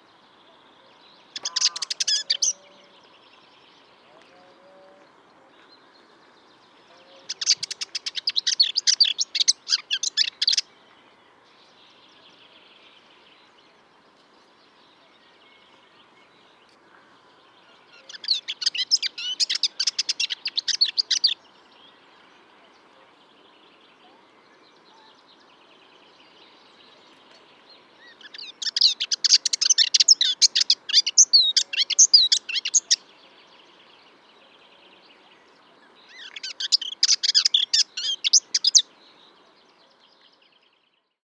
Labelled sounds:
Eastern Subalpine Warbler (Curruca cantillans)
- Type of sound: song